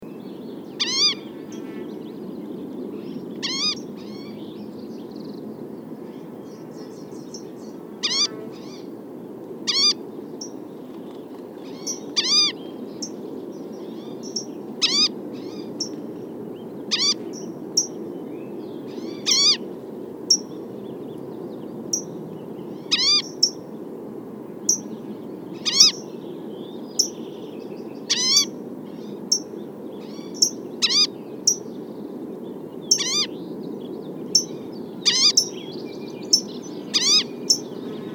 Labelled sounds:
Green-tailed Towhee (Pipilo chlorurus)
- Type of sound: call
- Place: Yuba Gap, Placer County, California, United States
- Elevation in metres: 1700
- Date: 2016-07-11 07:56
- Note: Note the Fox Sparrow (P. i. megarhycha) metallic 'chink' calls in between the GTTO 'mews'